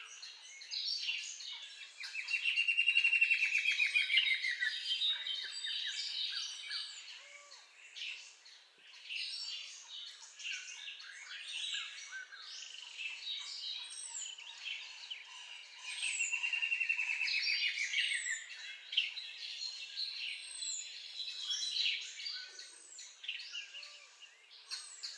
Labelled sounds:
Ivory-billed Woodcreeper (Xiphorhynchus flavigaster)
- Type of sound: song